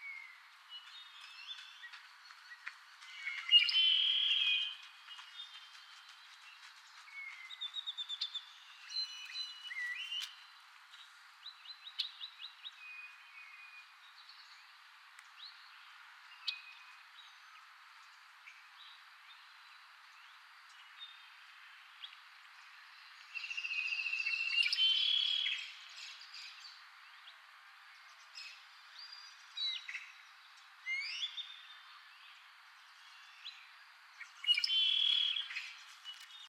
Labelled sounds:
Red-winged Blackbird (Agelaius phoeniceus)